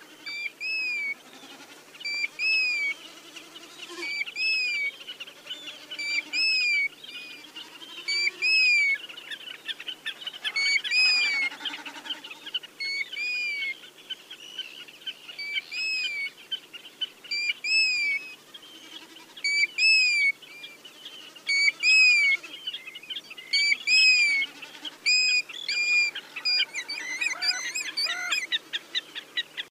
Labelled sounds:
European Golden Plover (Pluvialis apricaria)
- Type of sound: song